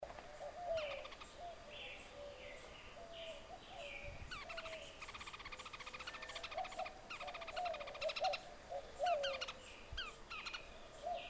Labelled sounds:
Rufous-crowned Sparrow (Aimophila ruficeps)
- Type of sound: call
- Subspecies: scottii
- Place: Portal, Arizona, United States
- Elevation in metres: 1400
- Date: 2012-06-03 08:20
- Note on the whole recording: divided cut, 2nd part; three birds present (adults) in first, but now perhaps just one bird